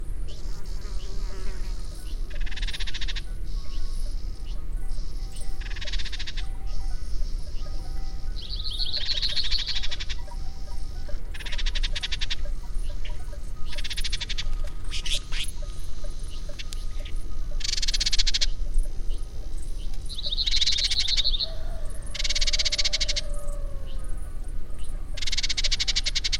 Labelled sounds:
Melodious Warbler (Hippolais polyglotta)
- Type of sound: alarm call
- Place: Memoraq, Sarandë, Vlora, Albania
- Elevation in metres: 180
- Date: 2012-07-06 07:00
- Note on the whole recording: 2 adults with food in the beak